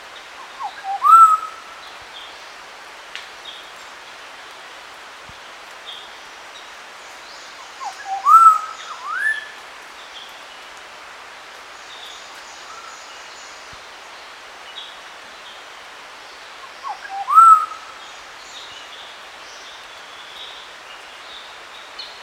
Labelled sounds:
Sao Tome Oriole (Oriolus crassirostris)
- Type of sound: song
- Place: Bom Successo, Sao Tome
- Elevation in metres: 1200
- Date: 2016-07-31 10:00